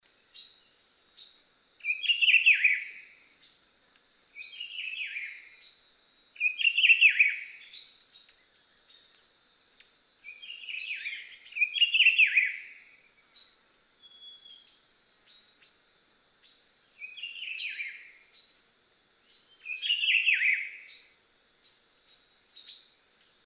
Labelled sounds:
Rufous-browed Peppershrike (Cyclarhis gujanensis)
- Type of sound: song
- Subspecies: gujanensis
- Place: Coralie, Roura, Cayenne, French Guiana
- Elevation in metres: 20
- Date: 2015-01-02 9:39
- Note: Two birds responding each other